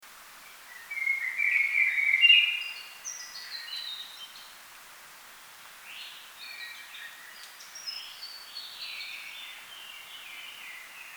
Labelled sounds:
Dapple-throat (Arcanator orostruthus)
- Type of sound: song
- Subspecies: sanjei
- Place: Uruti, Udzungwa Mts., Tanzania
- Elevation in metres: 1600
- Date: 2017-10-04 07:06